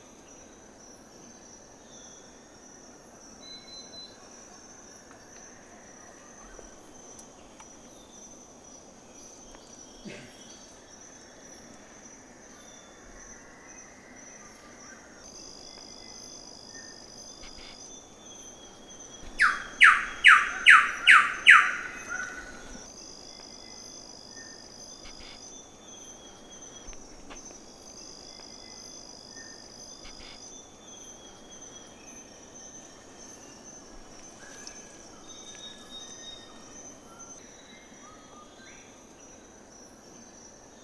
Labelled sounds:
Wilson's Bird-of-paradise (Diphyllodes respublica)
- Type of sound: song